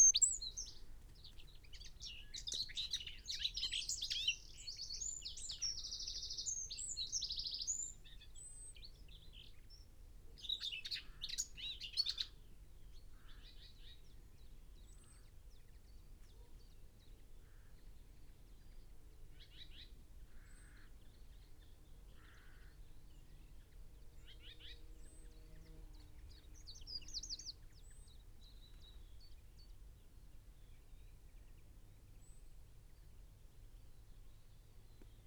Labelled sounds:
Common Whitethroat (Curruca communis)
- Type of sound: call, song
- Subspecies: communis
- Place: Ryedale District (near West Lutton), North Yorkshire, England, United Kingdom
- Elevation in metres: 120
- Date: 2023-05-02 07:13